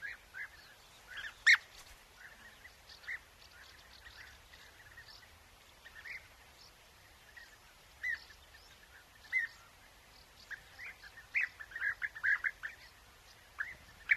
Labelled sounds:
European Bee-eater (Merops apiaster)